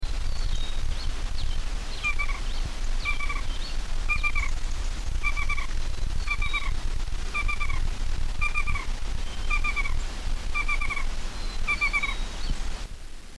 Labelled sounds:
Unicolored Tapaculo (Scytalopus unicolor)
- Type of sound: song
- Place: El Molino, Cajamarca, Peru
- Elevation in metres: 2500
- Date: 2005-02-25 7:40